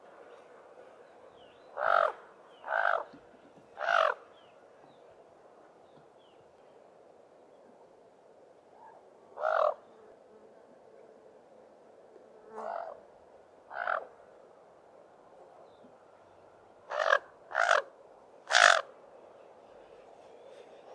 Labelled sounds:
White-necked Raven (Corvus albicollis)
- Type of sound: flight call
- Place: Makana Local Municipality (near Grahamstown), Western District, Eastern Cape, South Africa
- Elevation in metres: 700
- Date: 2021-03-20 11:00